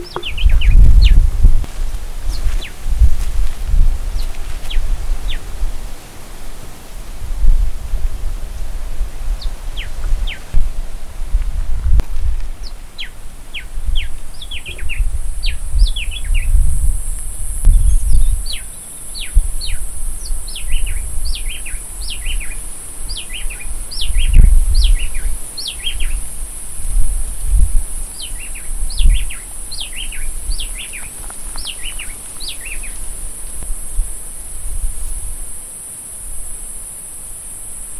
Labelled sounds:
Buff-breasted Wren (Cantorchilus leucotis)
- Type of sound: song
- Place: Distracción, La Guajira, Colombia
- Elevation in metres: 500
- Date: 2016-06-30 17:30
- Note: One individual heard (probably a male) in underground on forest edge of dry forest in a footfill of Santa Marta Mountains.Background noise due wind. Recording distance was probably 10 meters